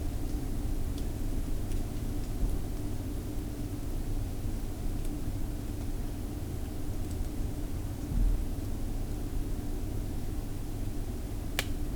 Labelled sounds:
Tawny Owl (Strix aluco)
- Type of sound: call